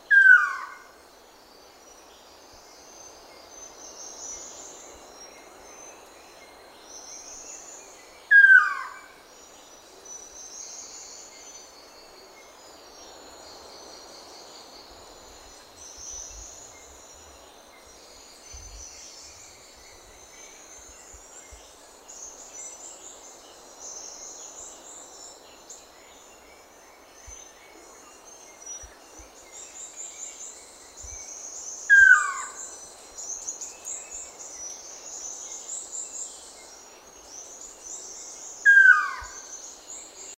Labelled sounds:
Red-breasted Coua (Coua serriana)
- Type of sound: song